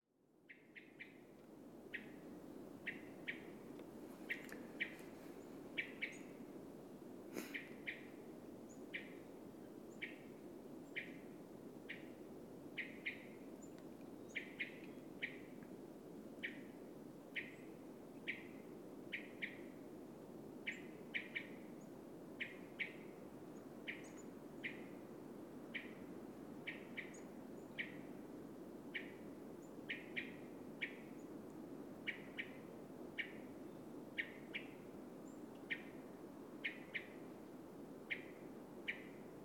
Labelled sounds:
Hermit Thrush (Catharus guttatus)
- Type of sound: call
- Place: Lot 45 (near Souris), Kings County, Prince Edward Island, Canada
- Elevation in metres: 70
- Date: 2021-05-02 07:18